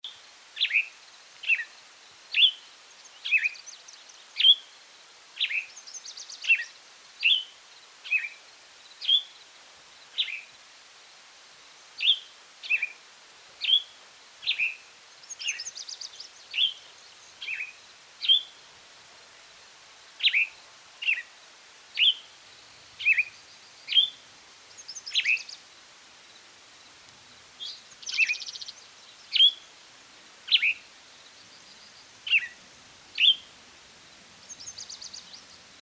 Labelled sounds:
Grey Vireo (Vireo vicinior)
- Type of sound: song
- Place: Nye County, Nevada, United States
- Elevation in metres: 1900
- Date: 2019-06-06 10:00
- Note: About 20m away in Pinyon-juniper forest. Different individual than XC481029 and countersinging with it